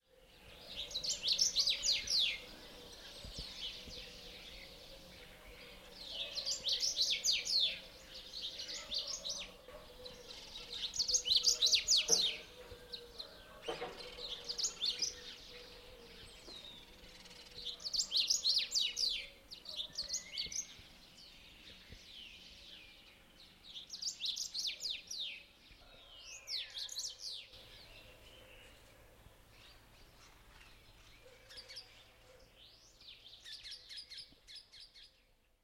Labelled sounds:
House Bunting (Emberiza sahari)
- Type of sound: flight call, song
- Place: Tioute, Taroudant, Souss-Massa-Draâ, Morocco
- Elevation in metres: 460
- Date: 2015-12-20 07:00
- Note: Bird singing from building walls and gables and then giving burst of flight calls right at end